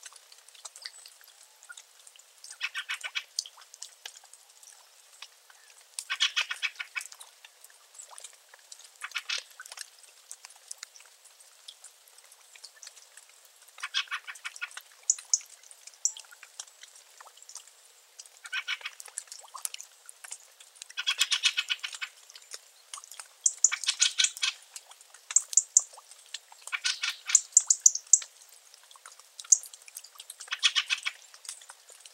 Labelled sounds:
Fieldfare (Turdus pilaris)
- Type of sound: call